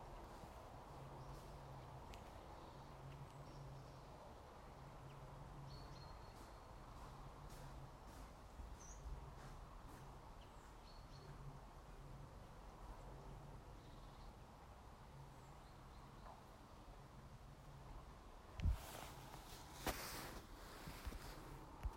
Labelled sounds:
Yellow-browed Warbler (Phylloscopus inornatus)
- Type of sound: call